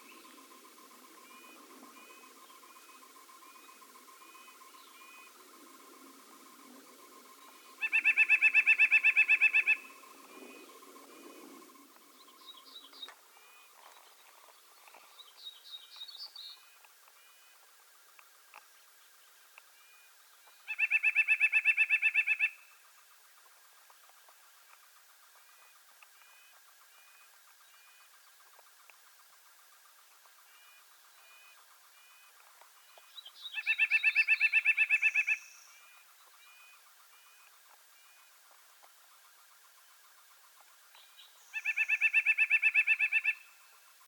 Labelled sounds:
White-breasted Nuthatch (Sitta carolinensis)
- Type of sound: call